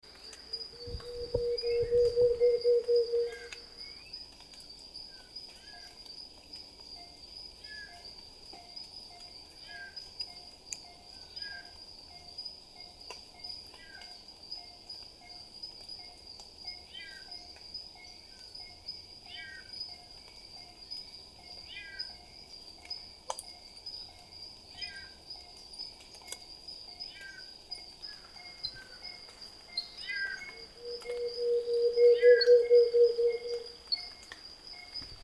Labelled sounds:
Variegated Antpitta (Grallaria varia)
- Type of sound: song
- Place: São Bernardo do Campo, São Bernardo do Campo, São Paulo, Brazil
- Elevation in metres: 800
- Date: 2016-11-22 19:00